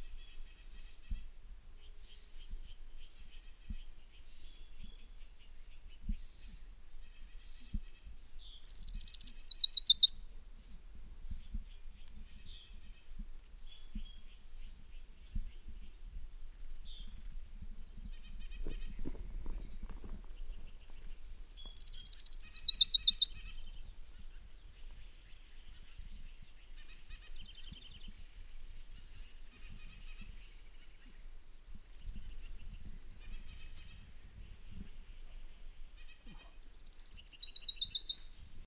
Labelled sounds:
Colima Warbler (Leiothlypis crissalis)
- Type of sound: song